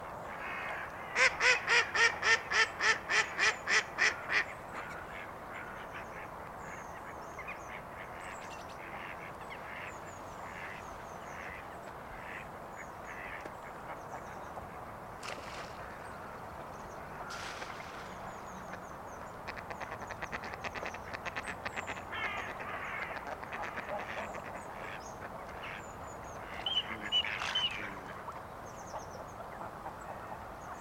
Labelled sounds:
Mallard (Anas platyrhynchos)
- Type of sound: call
- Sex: female, male
- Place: Bernissart, Hainaut, Wallonie, Belgium
- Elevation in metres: 20
- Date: 2020-11-16 17:00
- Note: A flock of 6 Mallard M&F on the pond. Female 0:02 - Male from 0:12, mâle whistling during courtship display 0:27 Recording equipment: ME66 Mixpre 3 Not edited